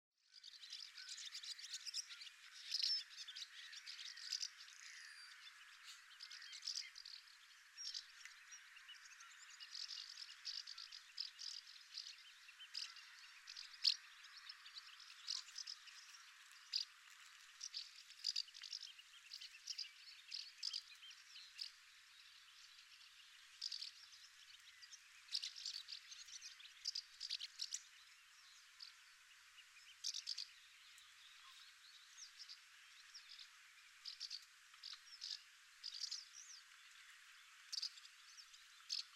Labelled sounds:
Common House Martin (Delichon urbicum)
- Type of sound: call
- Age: adult, juvenile
- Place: Partnership J.P. Baelde and B.C.M. Baelde-Hessels (near Werkendam), Werkendam, Noord-Brabant, Netherlands
- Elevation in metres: 0
- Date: 2020-05-30 20:30
- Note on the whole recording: about 50 adults and young birds flew around the farm where they have successfully bred this year. it seems like an important social habit that all swallows participate in. they do this several times a day